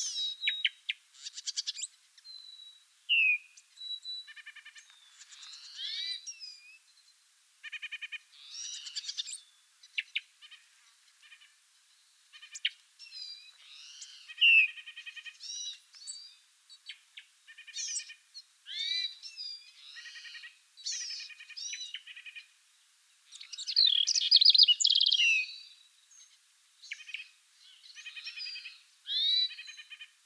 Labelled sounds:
Hermit Thrush (Catharus guttatus)